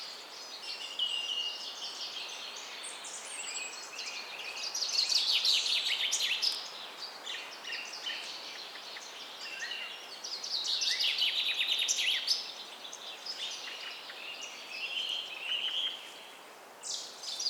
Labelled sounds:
Common Chaffinch (Fringilla coelebs)
- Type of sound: song